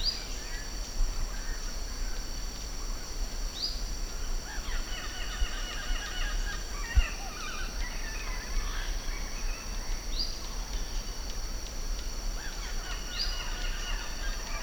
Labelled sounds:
Giant Kingbird (Tyrannus cubensis)